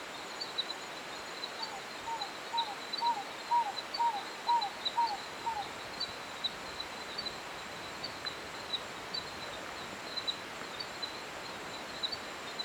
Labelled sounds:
African Barred Owlet (Glaucidium capense)
- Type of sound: song
- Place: Shamvura Camp, Namibia
- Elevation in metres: 1100
- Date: 2018-11-13 20:30